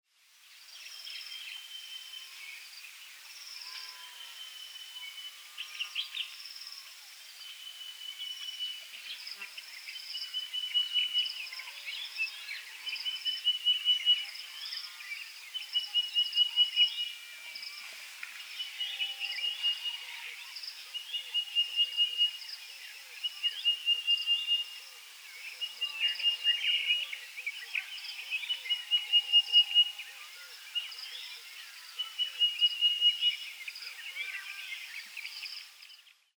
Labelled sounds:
Orange-breasted Bushshrike (Chlorophoneus sulfureopectus)
- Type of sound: song
- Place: Lake Mburo National Park, Kiruhura, Western Region, Uganda
- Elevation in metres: 1300
- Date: 2015-02-22 17:46